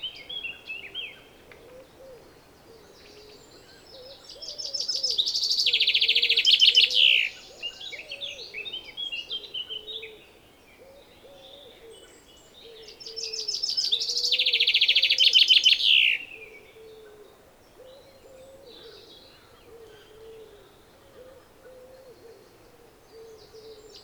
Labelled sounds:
Common Chaffinch (Fringilla coelebs)
- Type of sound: song